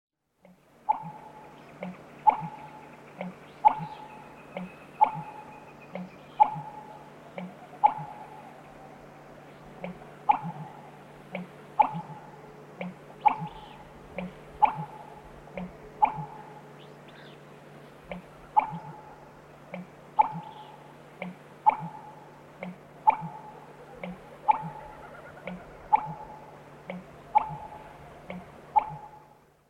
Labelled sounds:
American Bittern (Botaurus lentiginosus)
- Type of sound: call
- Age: adult
- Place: Cariboo H (near Canim Lake), Cariboo, British Columbia, Canada
- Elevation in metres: 800
- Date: 1984-06-18 07:00